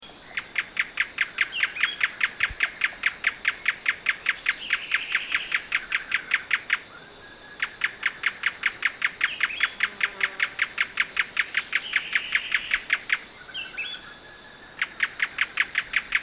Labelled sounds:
Serra Antwren (Formicivora serrana)
- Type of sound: song
- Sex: female
- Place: Reserva Feliciano Miguel Abdala, Brazil
- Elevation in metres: 400
- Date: 2015-08-11 08:30